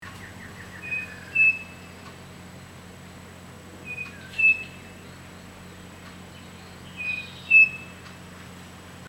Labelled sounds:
Striped Cuckoo (Tapera naevia)
- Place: Km 04 - Laurentino - Santa Catarina, Brazil
- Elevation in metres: 350
- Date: 2008-11-02 17:00